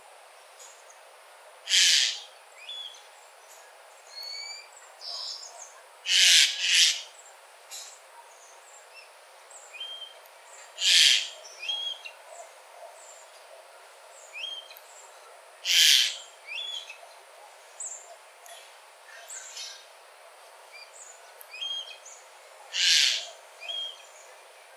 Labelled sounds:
Eurasian Jay (Garrulus glandarius)
- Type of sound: call
- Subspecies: leucotis
- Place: Pong Nam Ron (near Mon Pin), Fang District, Chiang Mai, Thailand
- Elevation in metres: 550
- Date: 2024-01-25 10:23